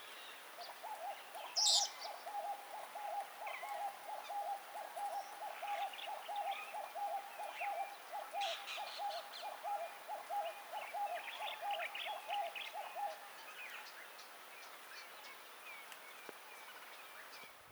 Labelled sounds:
Senegal Parrot (Poicephalus senegalus)
- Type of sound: call